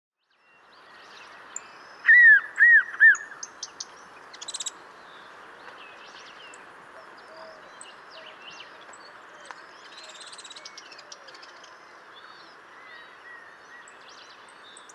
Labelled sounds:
Chaco Puffbird (Nystalus striatipectus)
- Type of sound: song
- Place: Taco Pozo, Chaco, Argentina
- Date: 2013-10-22 09:00